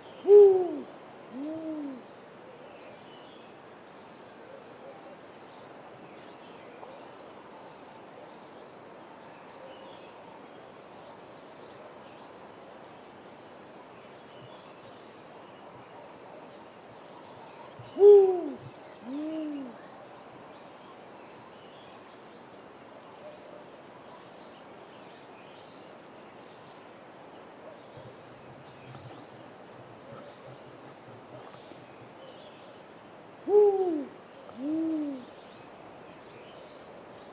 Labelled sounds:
Spotted Eagle-Owl (Bubo africanus)
- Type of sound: call